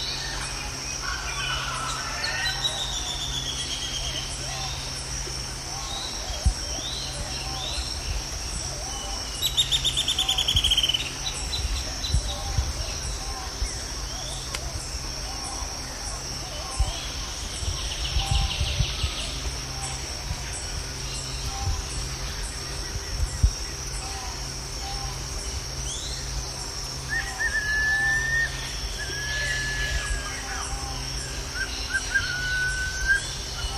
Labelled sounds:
Inambari Woodcreeper (Lepidocolaptes fatimalimae)
- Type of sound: song
- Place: Manu Wildlife Centre, Madre de Dios, Peru
- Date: 2000-08-17 6:48
- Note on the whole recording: best examples at 56s